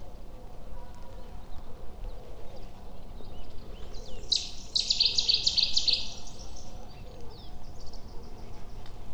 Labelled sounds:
Cetti's Warbler (Cettia cetti)
- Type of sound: song
- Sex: male
- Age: adult
- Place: Asprokremmos Dam, Paphos, Cyprus
- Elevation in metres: 80
- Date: 2024-04-08 17:30